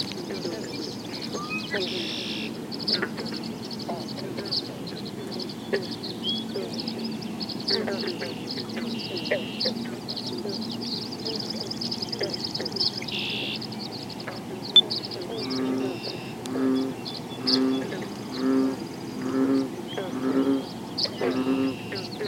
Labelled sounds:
Tree Swallow (Tachycineta bicolor)
- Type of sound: call